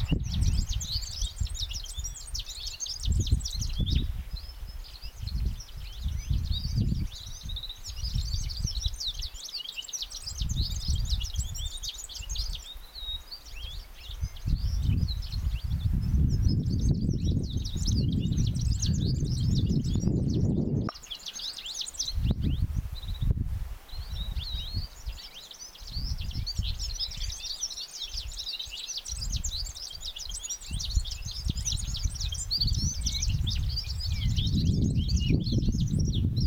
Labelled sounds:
Cape Canary (Serinus canicollis)
- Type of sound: song